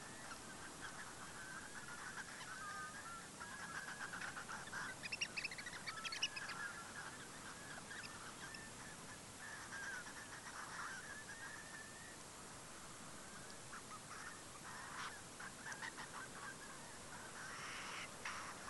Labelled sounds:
Eurasian Whimbrel (Numenius phaeopus)
- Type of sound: chatter